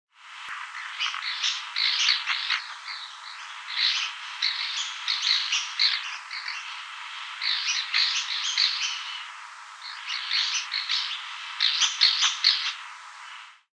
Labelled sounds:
Crested Ant Tanager (Habia cristata)
- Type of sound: song
- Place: Colombia, Tolima, Ibagué, ambala, Reserva
- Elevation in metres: 1800
- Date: 2007-02-19 10:22